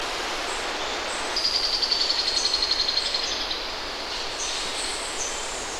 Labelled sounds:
Buff-fronted Foliage-gleaner (Dendroma rufa)
- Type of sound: song
- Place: Cerro de Paja, Carabobo 1200 -, Venezuela
- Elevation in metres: 1600
- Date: 2002-08-06 11:00